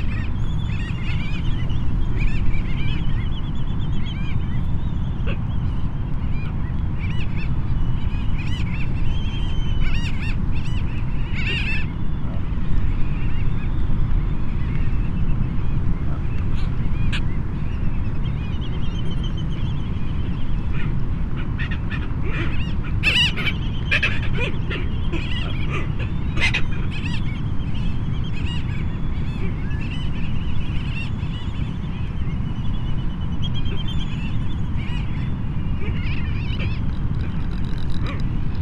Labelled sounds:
Red-tailed Tropicbird (Phaethon rubricauda)
- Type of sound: call